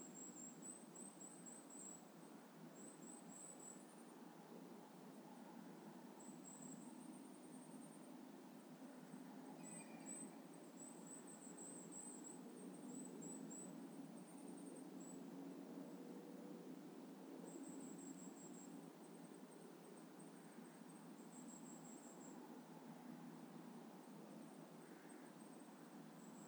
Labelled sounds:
Goldcrest (Regulus regulus)
- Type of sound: call